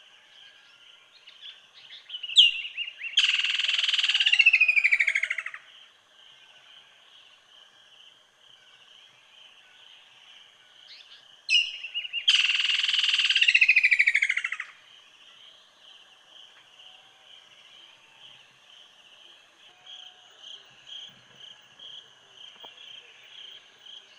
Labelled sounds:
Woodland Kingfisher (Halcyon senegalensis)
- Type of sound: song